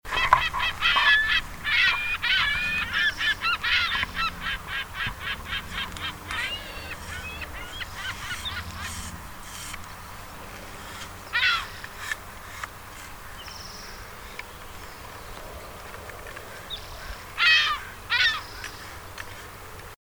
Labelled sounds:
California Gull (Larus californicus)
- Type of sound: call
- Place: Island View Beach Regional Park, Central Saanich, Vancouver Island, BC, Canada
- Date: 2012-07-19 08:00